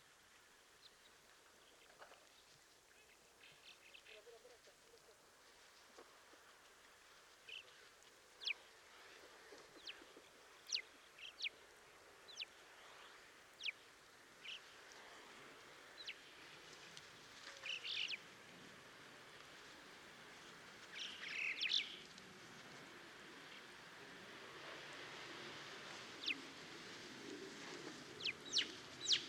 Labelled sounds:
Alpine Chough (Pyrrhocorax graculus)